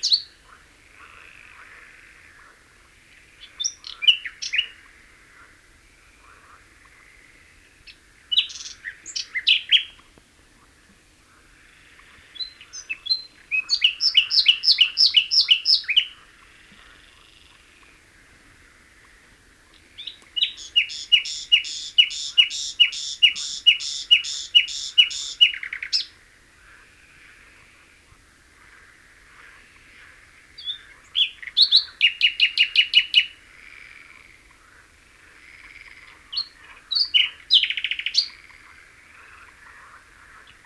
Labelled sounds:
Common Nightingale (Luscinia megarhynchos)
- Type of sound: song